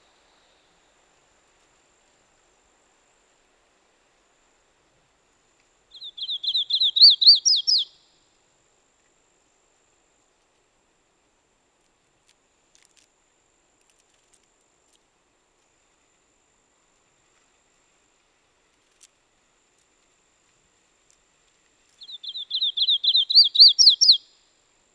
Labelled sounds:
Bahama Warbler (Setophaga flavescens)
- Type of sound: song